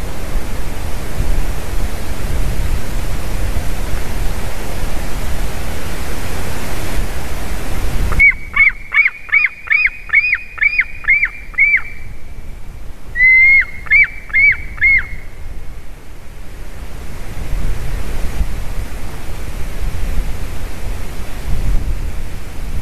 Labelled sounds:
White-tailed Eagle (Haliaeetus albicilla)